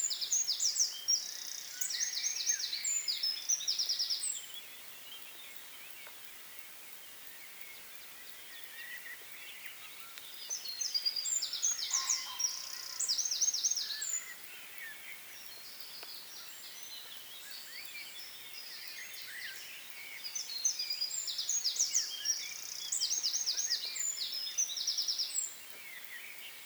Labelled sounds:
Eurasian Wren (Troglodytes troglodytes)
- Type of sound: song